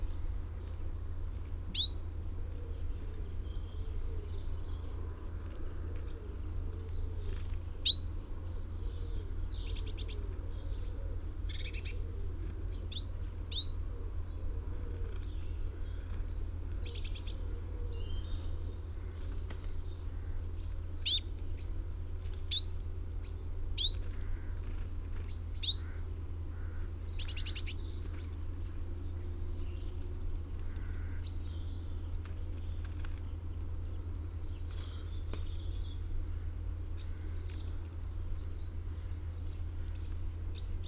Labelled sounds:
Coal Tit (Periparus ater)
- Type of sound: call
- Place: Ryedale District (near West Lutton), North Yorkshire, England, United Kingdom
- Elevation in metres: 90
- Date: 2009-09-16
- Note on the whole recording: Coal tit call ... not filtered ... parabolic ... background noise ... recorded early morning